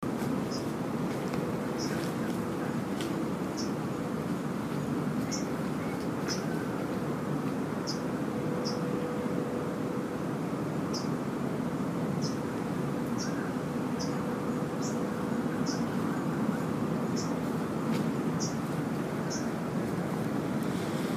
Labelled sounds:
Arctic Warbler (Phylloscopus borealis)
- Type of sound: call
- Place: Hong Kong, Southern District, Hong Kong Island, China
- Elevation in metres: 190
- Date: 2016-10-01 15:30